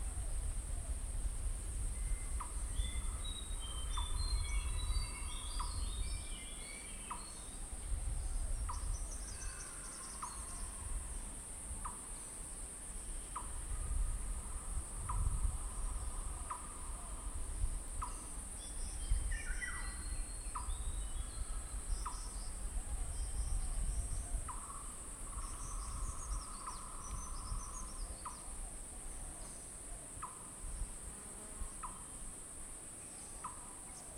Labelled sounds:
Flame-fronted Barbet (Psilopogon armillaris)
- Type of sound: song